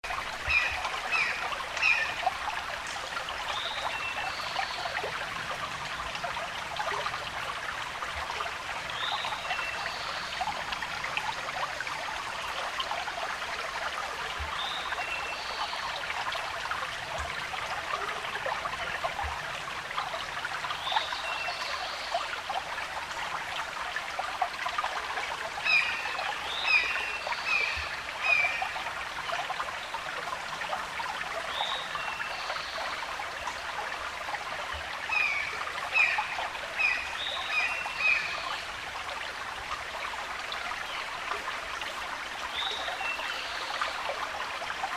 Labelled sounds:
Red-shouldered Hawk (Buteo lineatus)
- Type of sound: call
- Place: Bolton Notch State Park, Tolland County, Connecticut, United States
- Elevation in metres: 200
- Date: 2022-06-08 05:30